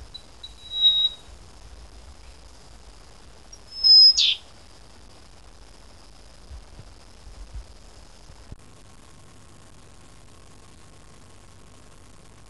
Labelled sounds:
Rufous-headed Tailorbird (Phyllergates heterolaemus)